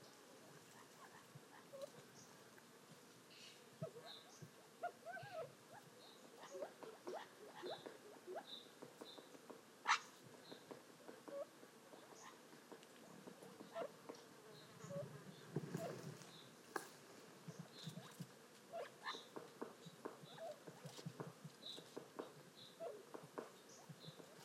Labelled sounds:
Gambel's Quail (Callipepla gambelii)
- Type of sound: call